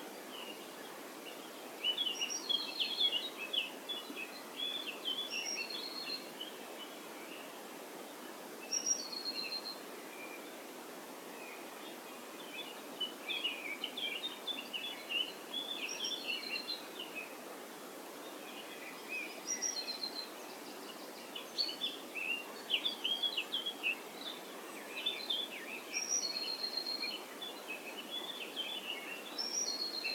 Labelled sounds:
Eurasian Blue Tit (Cyanistes caeruleus)